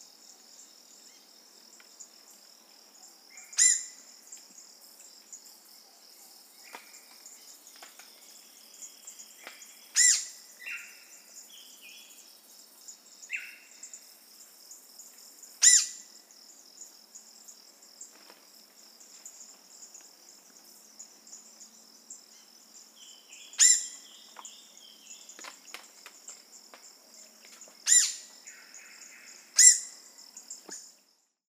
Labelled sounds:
Black-throated Grosbeak (Saltator fuliginosus)
- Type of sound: call